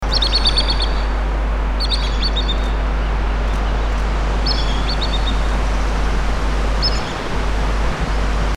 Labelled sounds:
Ibisbill (Ibidorhyncha struthersii)
- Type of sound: flight call
- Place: Near Foping town, Shaanxi, China
- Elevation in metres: 1000
- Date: 2012-05-24 16:50
- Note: Pair calling as they flew past along the river. Altitude unknown. Same pair as onXC110038